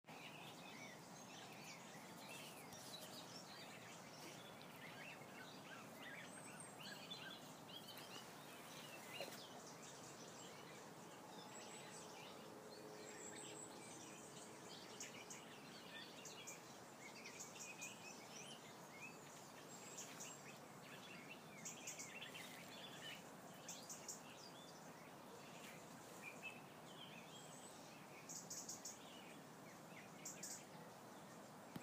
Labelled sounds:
Song Thrush (Turdus philomelos)
- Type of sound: song
- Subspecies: philomelos
- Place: Villa Bellagamba (near Chiavari), Città Metropolitana di Genova, Liguria, Italy
- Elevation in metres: 130
- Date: 2016-02-14 18:00
- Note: Birds preparing to roost for the night in a bush